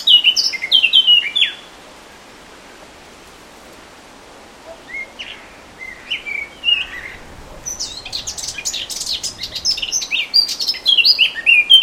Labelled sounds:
Eurasian Blackcap (Sylvia atricapilla)
- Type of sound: song